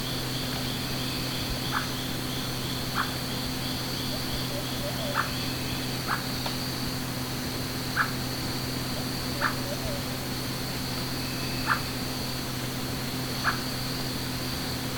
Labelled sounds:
Rusty-belted Tapaculo (Liosceles thoracicus)
- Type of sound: Call
- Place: Ecuador La Selva Lodge, Sucumbios/Napo, Ecuador
- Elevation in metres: 230
- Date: 1991-02-12